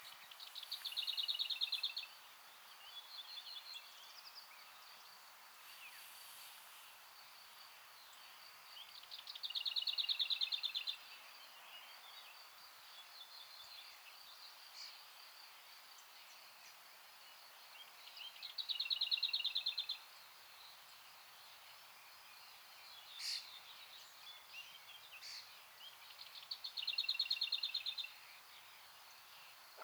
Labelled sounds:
Lesser Whitethroat (Curruca curruca)
- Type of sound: song
- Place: Sierentz, Haut-Rhin, Grand Est, France
- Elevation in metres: 280
- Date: 2020-05-07 11:00